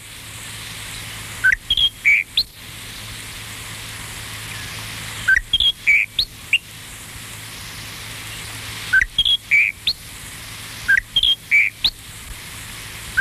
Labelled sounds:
Black-throated Whipbird (Psophodes nigrogularis)
- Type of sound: song